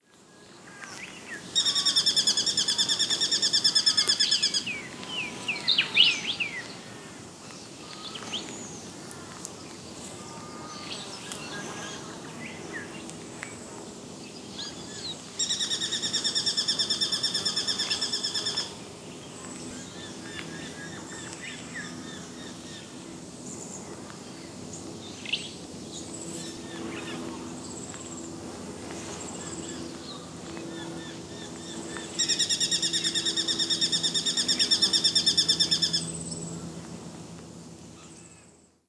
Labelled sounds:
Collared Sparrowhawk (Accipiter cirrocephalus)
- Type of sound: call
- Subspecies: cirrocephalus
- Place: Book Book, New South Wales, Australia
- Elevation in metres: 280
- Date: 2015-10-21 09:30
- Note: Nesting in a paddock tree, surrounding mostly by grazing land